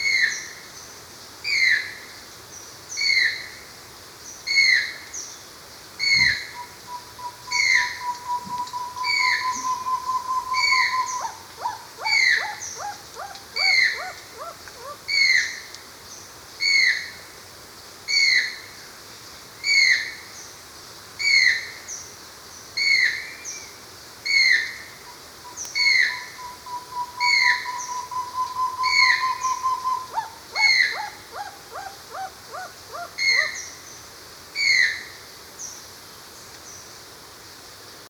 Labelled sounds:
Channel-billed Toucan (Ramphastos vitellinus)
- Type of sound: song